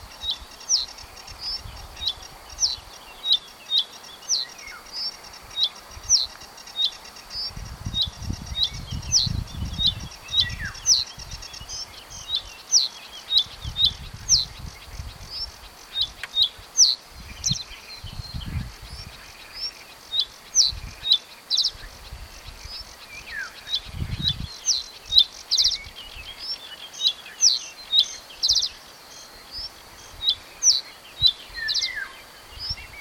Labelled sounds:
Common Reed Bunting (Emberiza schoeniclus)
- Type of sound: song